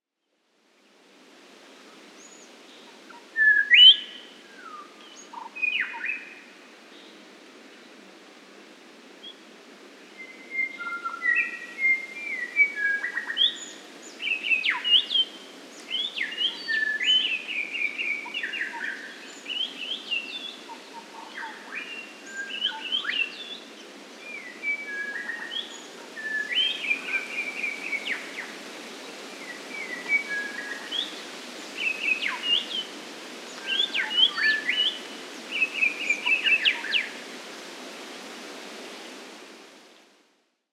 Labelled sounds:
Grey Shrikethrush (Colluricincla harmonica)
- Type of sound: song
- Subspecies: harmonica
- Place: Kings Plains National Park, New South Wales, Australia
- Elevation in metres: 900
- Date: 2018-09-11 08:30
- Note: Two birds counter-singing